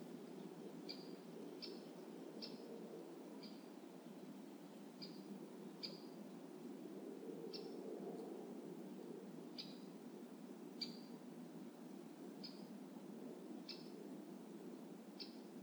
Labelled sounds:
Great Spotted Woodpecker (Dendrocopos major)
- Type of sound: alarm call